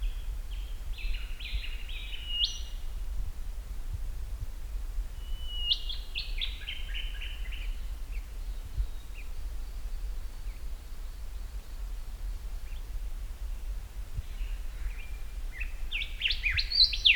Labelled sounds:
Rufous Whistler (Pachycephala rufiventris)